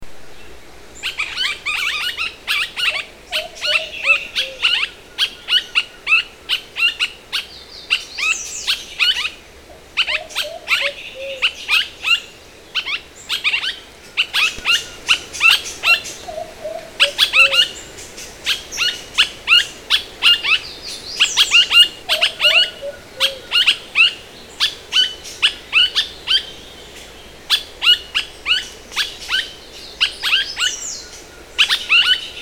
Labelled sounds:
White-eyed Foliage-gleaner (Automolus leucophthalmus)
- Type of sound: call, song
- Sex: female, male
- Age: adult
- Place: RPPN Serra Bonita, Camacan-BA, Bahia, Brazil
- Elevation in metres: 800
- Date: 2020-08-02 06:30